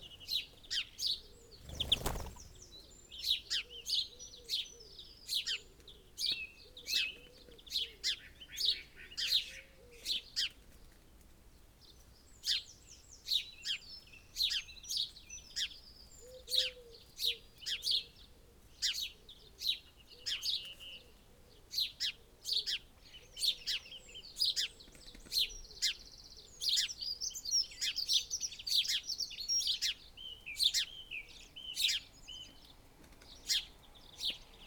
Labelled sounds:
House Sparrow (Passer domesticus)
- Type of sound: call